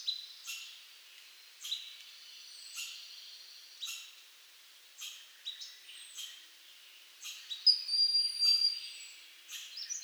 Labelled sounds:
Broad-winged Hawk (Buteo platypterus)
- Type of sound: call